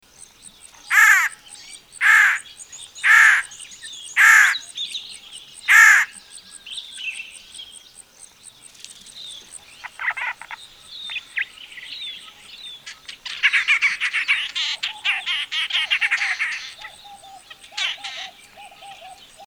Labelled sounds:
Black-billed Barbet (Lybius guifsobalito)
- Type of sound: call, song
- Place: Gambela, trail from the Metu road to the Baro River, Ethiopia
- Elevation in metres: 460
- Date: 2014-12-14 15:30
- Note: natural vocalization; calls from the same pair as in XC216062